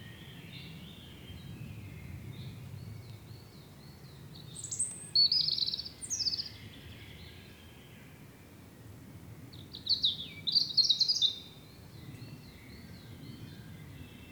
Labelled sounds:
European Robin (Erithacus rubecula)
- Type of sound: song